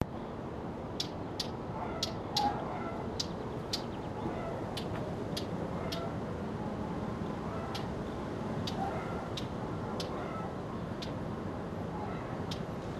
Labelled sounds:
Lesser Whitethroat (Curruca curruca)
- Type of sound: alarm call
- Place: Mykolaivs'kyi district, Lviv Oblast, Ukraine
- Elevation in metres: 260
- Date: 2020-05-18 12:30